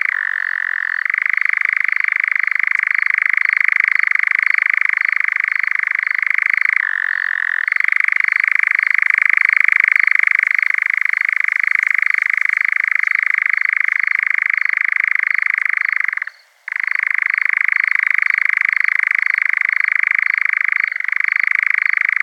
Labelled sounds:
European Nightjar (Caprimulgus europaeus)
- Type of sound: song